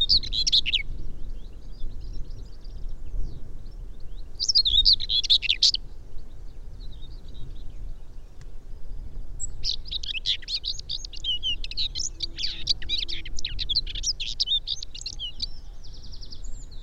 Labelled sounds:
Common Whitethroat (Curruca communis)